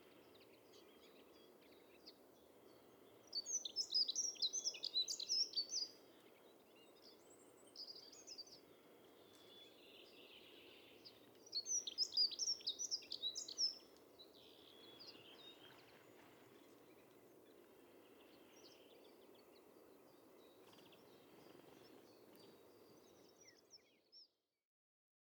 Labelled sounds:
Dunnock (Prunella modularis)
- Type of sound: song